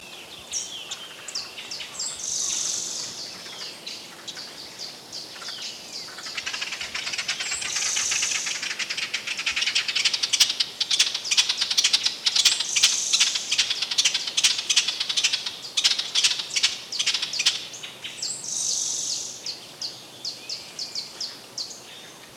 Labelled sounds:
Grey-barred Wren (Campylorhynchus megalopterus)
- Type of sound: interaction calls
- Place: Floripondio road, Volcan de Nieve, Jalisco, Mexico
- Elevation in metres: 2400
- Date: 2002-03-25 06:45
- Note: ID certainty 100%. (Archiv. tape 141 side A track 23 seq. A)